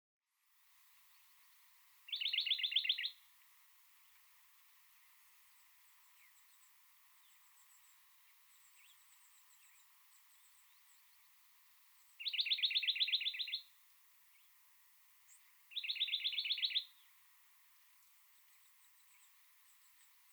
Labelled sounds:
Oak Titmouse (Baeolophus inornatus)
- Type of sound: song
- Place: Sheephead Mt Rd by I-8 rest area, N of Buckman Springs Rd, Cleveland National Forest, San Diego Co, California, United States
- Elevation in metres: 1400
- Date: 2013-04-12 11:34